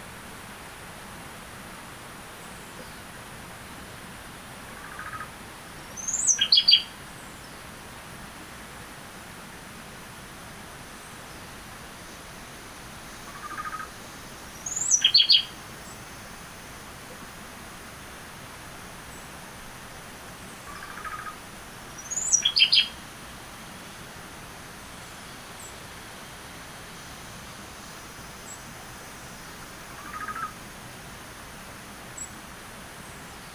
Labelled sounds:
Bay Wren (Cantorchilus nigricapillus)